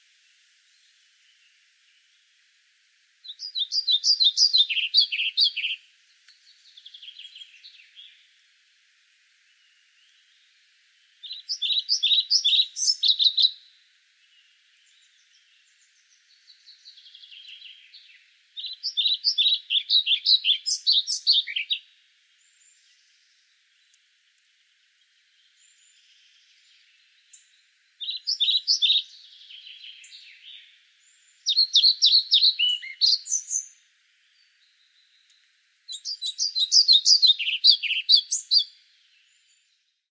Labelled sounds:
European Pied Flycatcher (Ficedula hypoleuca)
- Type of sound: song